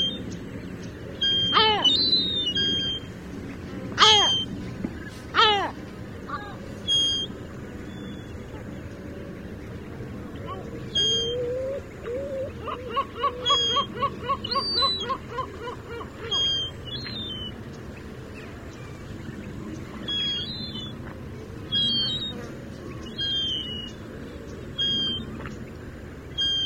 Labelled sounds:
Yellow-legged Gull (Larus michahellis)
- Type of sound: call